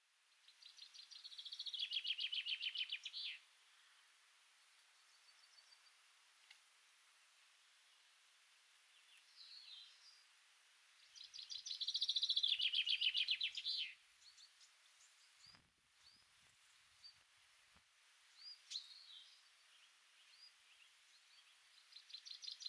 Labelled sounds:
Common Chaffinch (Fringilla coelebs)
- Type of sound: call, song
- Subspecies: gengleri
- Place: Clanfield, Oxfordshire, England, United Kingdom
- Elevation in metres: 70
- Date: 2015-07-12 20:00